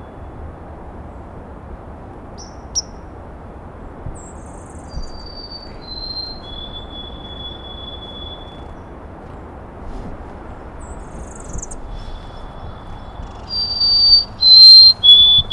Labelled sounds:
White-throated Sparrow (Zonotrichia albicollis)
- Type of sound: song